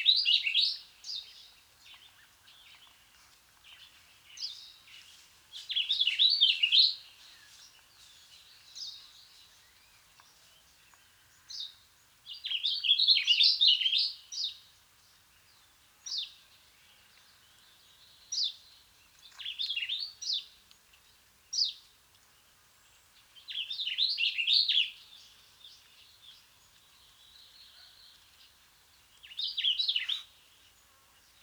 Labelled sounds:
Warbling Vireo (Vireo gilvus)
- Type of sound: song